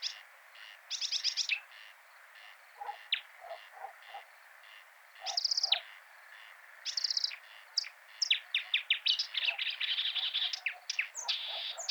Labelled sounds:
Marsh Warbler (Acrocephalus palustris)
- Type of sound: song